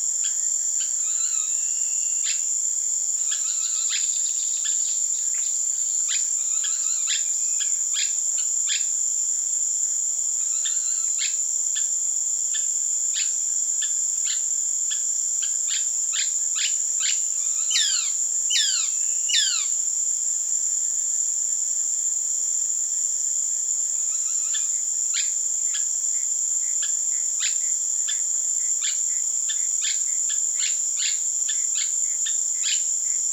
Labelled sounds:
Ochre-bellied Flycatcher (Mionectes oleagineus)
- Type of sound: song